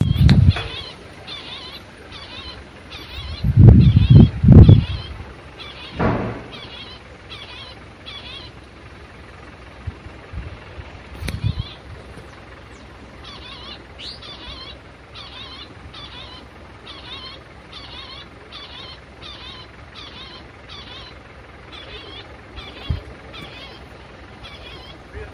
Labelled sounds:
Mountain Greenbul (Arizelocichla nigriceps)
- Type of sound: call
- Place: Ngorongoro crater rim, Arusha Region, Tanzania
- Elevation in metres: 2300
- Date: 2022-11-08 13:56